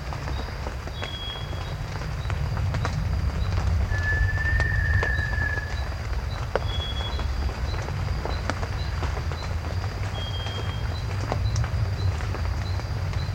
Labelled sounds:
Little Tinamou (Crypturellus soui)
- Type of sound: song